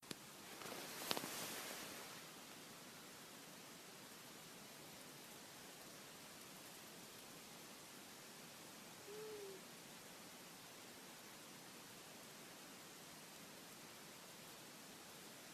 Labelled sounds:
Long-eared Owl (Asio otus)
- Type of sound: song
- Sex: female
- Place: Kvismaren, Örebro Närke, Sweden
- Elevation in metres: 30
- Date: 2014-04-06 21:00